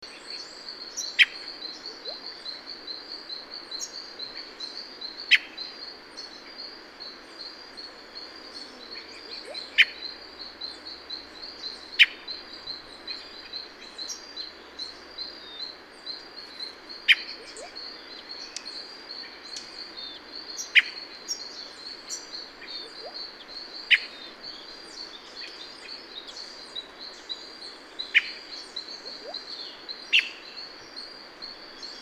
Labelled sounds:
Black-hooded Thrush (Turdus olivater)
- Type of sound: call
- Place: Barinitas, Bolivar, Barinas, Venezuela
- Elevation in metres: 1400
- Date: 2009-02-18 08:00